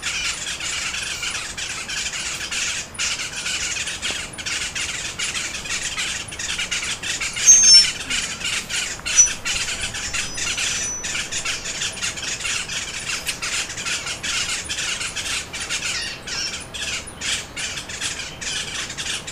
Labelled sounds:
Rufous Wren (Cinnycerthia unirufa)
- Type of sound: song